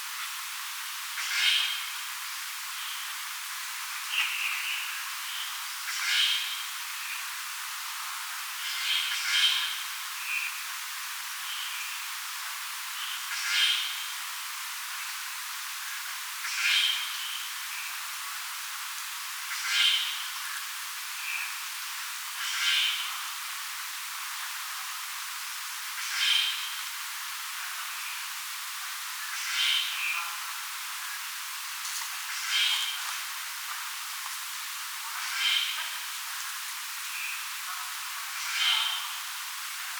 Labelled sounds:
Black-fronted Bushshrike (Chlorophoneus nigrifrons)
- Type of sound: call